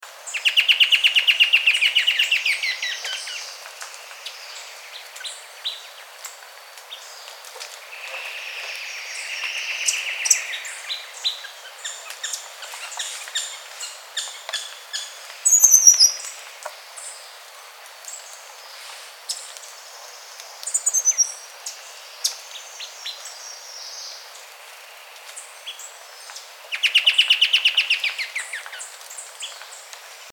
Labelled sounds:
Roraiman Antwren (Herpsilochmus roraimae)
- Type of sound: song
- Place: La Escalera, Sierra de Lema, Bolívar, Venezuela
- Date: 2007-01-01 08:30